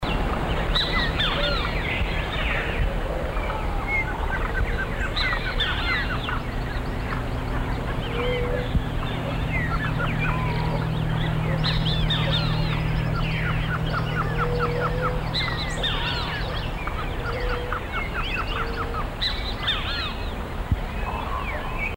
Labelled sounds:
Great Kiskadee (Pitangus sulphuratus)
- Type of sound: song
- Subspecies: rufipennis
- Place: Cienaga del Convento (Parque Crocodilia), Vereda El Puerto, Sabanagrande, Atlantico, Colombia
- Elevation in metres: 2
- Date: 2001-05-13 17:00